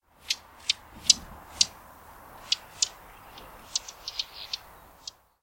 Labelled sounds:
Palestine Sunbird (Cinnyris osea)
- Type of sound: call
- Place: HaArava Region (near Eilat), Be'er Sheva, South District, Israel
- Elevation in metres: 10
- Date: 2009-02-26 07:00